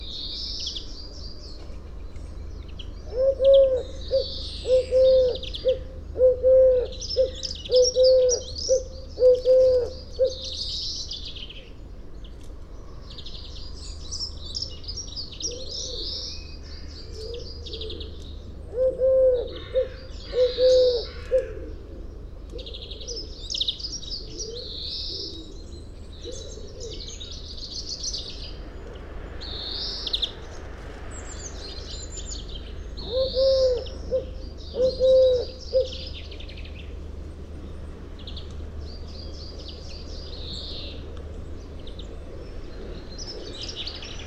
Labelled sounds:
Eurasian Collared Dove (Streptopelia decaocto)
- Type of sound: song
- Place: Ireland (near Cobh), Cork, County Cork, Ireland
- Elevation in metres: 30
- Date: 2021-02-07 9:00
- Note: Passively-recorded with a Dodotronic Hi-Sound Stereo Parabola + Olympus LS-12 recorder, set to record throughout the day, pointing at a bird feeding station in a privately-owned garden